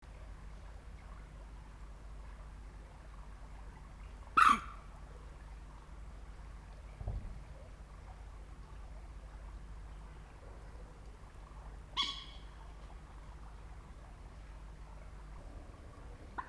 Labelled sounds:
Common Moorhen (Gallinula chloropus)
- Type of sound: call
- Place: Tierra de Trujillo (near Conquista de la Sierra), Cáceres, Extremadura, Spain
- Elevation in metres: 420
- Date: 2013-03-29 20:30